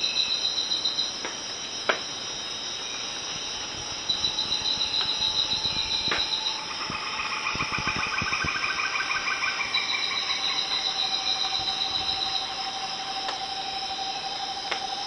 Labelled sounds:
Black-capped Screech Owl (Megascops atricapilla)
- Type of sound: song